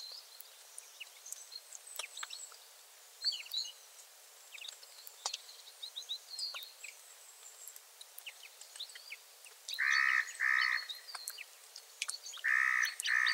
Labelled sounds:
Spotted Nutcracker (Nucifraga caryocatactes)
- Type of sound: call